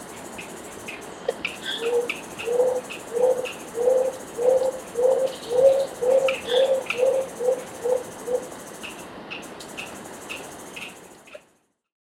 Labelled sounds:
Yellow-bibbed Fruit Dove (Ptilinopus solomonensis)
- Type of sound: call, song
- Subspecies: bistictus
- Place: Aiope headwaters, Kunua District, Autonomous Region of Bougainville, Papua New Guinea
- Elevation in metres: 1440
- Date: 2019-11-01 06:55